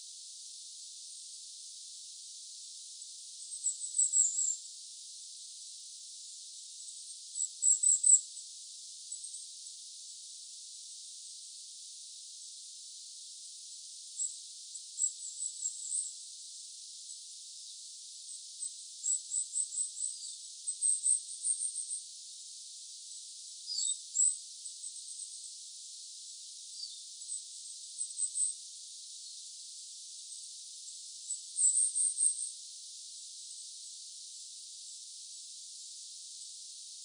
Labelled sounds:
Goldcrest (Regulus regulus)
- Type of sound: call